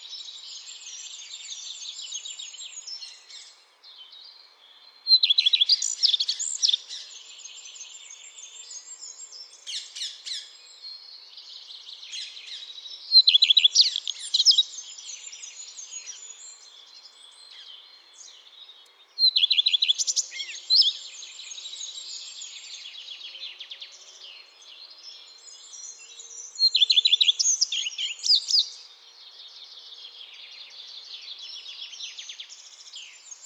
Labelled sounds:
Common Redstart (Phoenicurus phoenicurus)